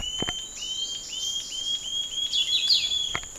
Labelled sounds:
Rufous-tailed Jacamar (Galbula ruficauda)
- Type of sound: song
- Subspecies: ruficauda
- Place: Arauquita, Arauca, Colombia
- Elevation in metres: 130
- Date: 2014-11-27 06:12